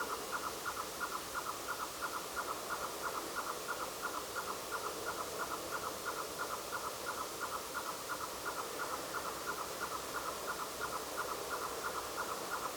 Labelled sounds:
Red-necked Nightjar (Caprimulgus ruficollis)
- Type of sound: song
- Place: Premià de Mar, Spain
- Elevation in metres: 0
- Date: 2021-05-21 00:30